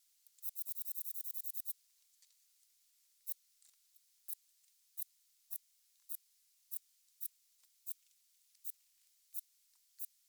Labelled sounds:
Sickle-bearing Bush-cricket (Phaneroptera falcata)